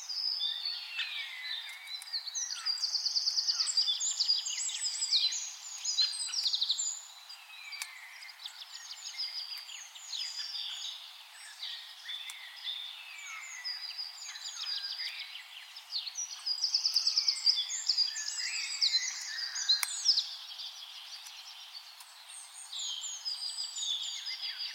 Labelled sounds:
Eurasian Jay (Garrulus glandarius)